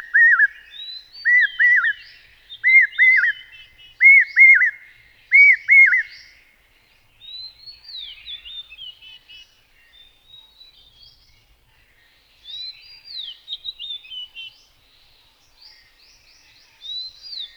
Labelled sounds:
Large Hawk-Cuckoo (Hierococcyx sparverioides)
- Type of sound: song